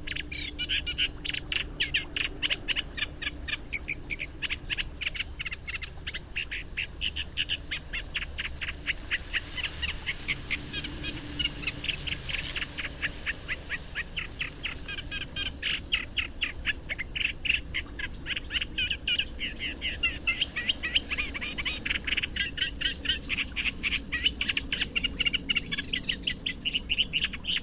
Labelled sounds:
Eurasian Reed Warbler (Acrocephalus scirpaceus)
- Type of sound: song